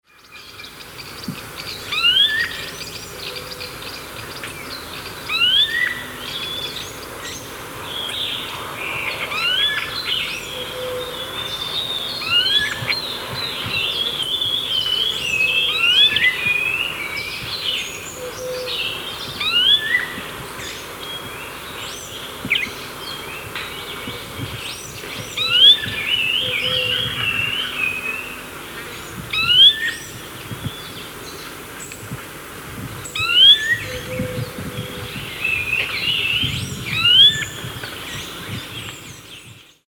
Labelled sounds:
Ecuadorian Thrush (Turdus maculirostris)
- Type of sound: call
- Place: Guayas: Cerro Blanco, Ecuador
- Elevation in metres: 50
- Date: 1995-12-06 08:05